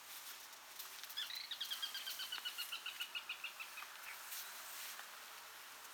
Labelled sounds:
Sora (Porzana carolina)
- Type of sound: call, whinny call
- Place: Swede Lake marsh, Larimer County, Colorado, United States
- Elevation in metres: 1500
- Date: 2017-07-16 21:10